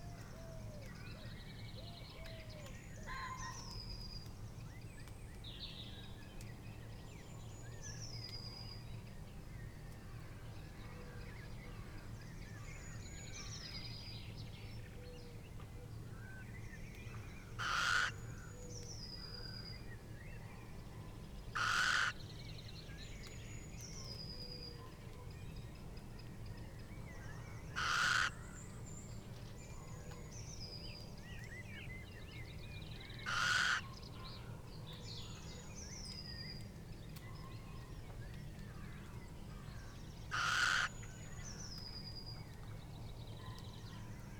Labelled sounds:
Little Owl (Athene noctua)
- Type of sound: call